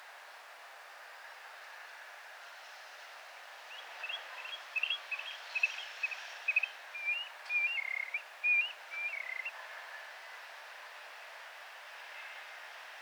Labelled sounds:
Eurasian Stone-curlew (Burhinus oedicnemus)
- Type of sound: flight call, nocturnal flight call
- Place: Aljarafe (near Sanlúcar la Mayor), Sevilla, Andalucía, Spain
- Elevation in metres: 140
- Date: 2023-03-29 05:00
- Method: in the hand